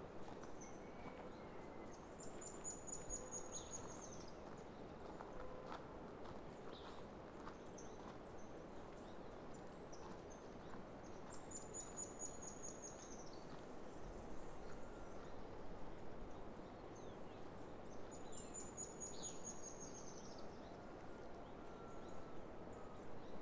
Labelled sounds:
Ash-browed Spinetail (Cranioleuca curtata)
- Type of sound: song